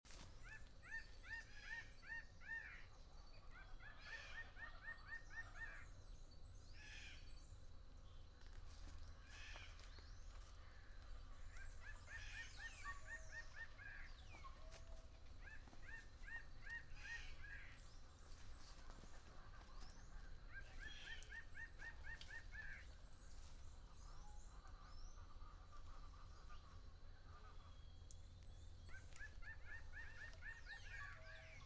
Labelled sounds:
Upland Antshrike (Thamnophilus aroyae)
- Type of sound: song
- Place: Nor Yungas, Departamento de La Paz, Bolivia
- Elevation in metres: 1600
- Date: 2016-09-17 07:00
- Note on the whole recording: Male and female mainly keeping to dense vegetation c. 2 m above ground; the female apparently giving the slower of the two song-types